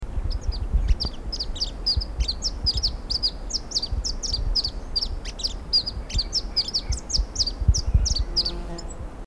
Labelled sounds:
Glossy Flowerpiercer (Diglossa lafresnayii)
- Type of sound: song
- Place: Reserva Tapichalaca, Valladolid, Zamora-Chinchipe, Ecuador
- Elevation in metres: 2500
- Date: 2005-04-05 12:00